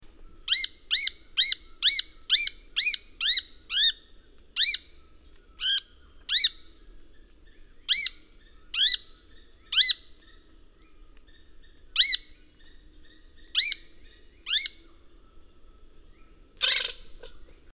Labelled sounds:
Brownish Twistwing (Cnipodectes subbrunneus)
- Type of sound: call, call and wing noise
- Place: Yasuní Research Station, Parque Nacional Yasuní, Orellana, Ecuador
- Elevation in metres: 250
- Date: 2011-01-10 17:30